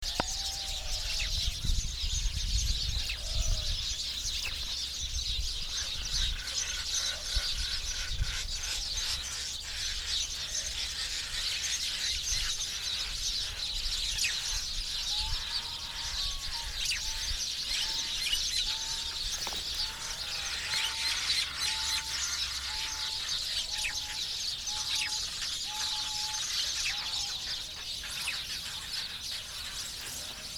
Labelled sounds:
House Sparrow (Passer domesticus)
- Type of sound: call
- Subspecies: bactrianus
- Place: Jizzakh District, Jizzakh Province, Uzbekistan
- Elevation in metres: 300
- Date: 2014-05-07 04:30
- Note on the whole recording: Nest located in burrows on a steep bank of the river Kly